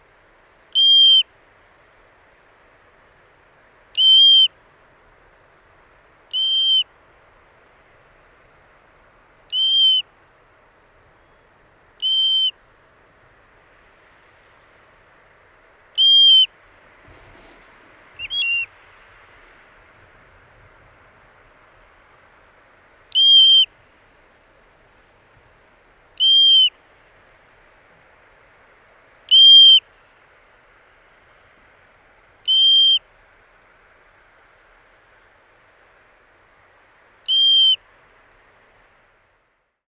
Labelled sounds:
Pacific Golden Plover (Pluvialis fulva)
- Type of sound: call